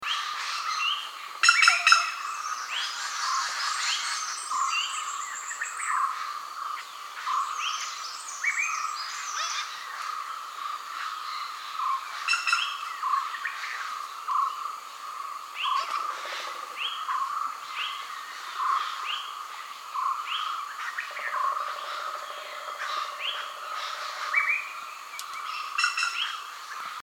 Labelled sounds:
White-bellied Treepie (Dendrocitta leucogastra)
- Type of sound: call
- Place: Thattekad Bird Sanctuary nr Periyar River, Ernakulam, Kerala, India
- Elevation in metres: 60
- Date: 2016-02-02 08:35